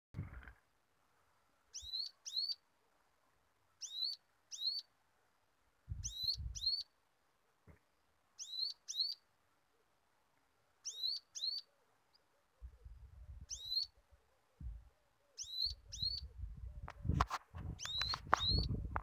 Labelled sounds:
Winding Cisticola (Cisticola marginatus)
- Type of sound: call
- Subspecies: suahelicus
- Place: kwakilusu, oloitoktok, Kenya
- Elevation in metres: 1400
- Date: 2018-06-10 14:52
- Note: an individual calling on top of a bush